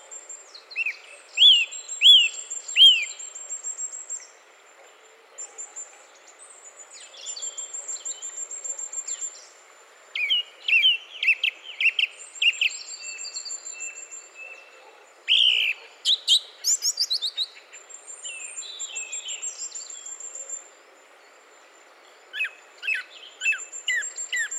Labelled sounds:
Song Thrush (Turdus philomelos)
- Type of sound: song